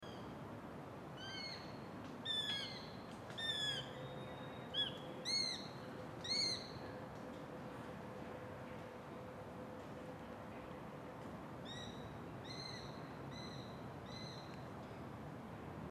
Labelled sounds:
Eurasian Sparrowhawk (Accipiter nisus)
- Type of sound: begging call
- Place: Stromovka, Prague, Czech Republic
- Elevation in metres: 200
- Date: 2011-07-19 7:40
- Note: probably begging calls of 3-4 juvenile sparrowhawks. They are trying to hunt also - the magpie, jay, green woodpecker etc., but the birds take it easy, do not warn etc. :-) Recorded using Fostex FR-2LE, Sennheiser ME-67, HPF On on both devices